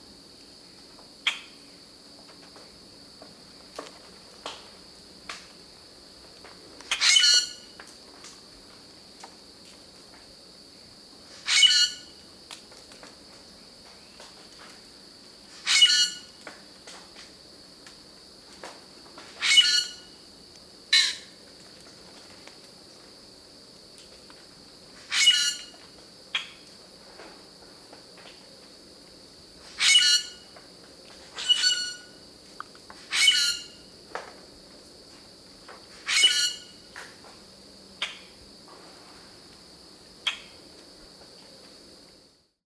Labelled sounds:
Common Grackle (Quiscalus quiscula)
- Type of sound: call